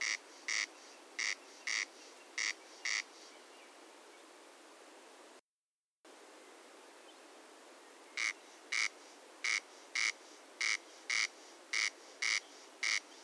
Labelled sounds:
Corn Crake (Crex crex)
- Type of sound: song